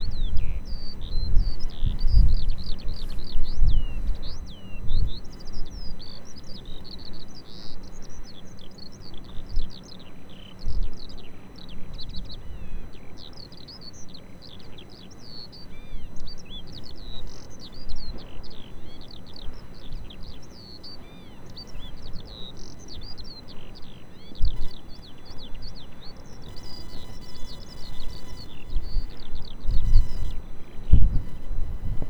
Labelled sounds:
Eurasian Skylark (Alauda arvensis)
- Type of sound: song
- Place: Serra de Santa Helena, Portugal
- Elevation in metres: 1000
- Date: 2022-06-20 16:20